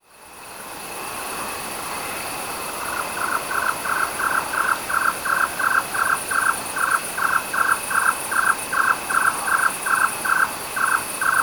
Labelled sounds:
Red-necked Nightjar (Caprimulgus ruficollis)
- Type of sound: song
- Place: Marjal dels Moros (Sagunt), Valencia, Comunidad Valenciana, Spain
- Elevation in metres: 0
- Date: 2020-06-08 22:31
- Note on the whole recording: Grabación realizada en un entorno de rastrojeras con árboles diseminados, al lado de una pequeña balsa de agua con carrizos y Tamarix